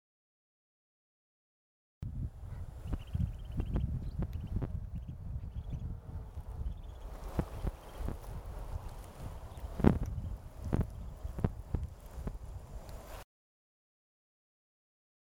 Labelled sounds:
Snow Bunting (Plectrophenax nivalis)
- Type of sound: flight call
- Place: Gmina Jutrosin, Rawicz County, Greater Poland Voivodeship, Poland
- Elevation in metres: 100
- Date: 2019-11-23 12:30